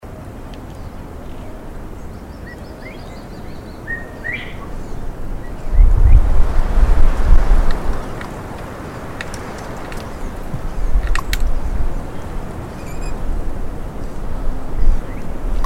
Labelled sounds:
Crested Bobwhite (Colinus cristatus)
- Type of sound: song
- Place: Cabo de la Vela (Guajira), Colombia
- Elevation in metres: 0
- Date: 2005-10-30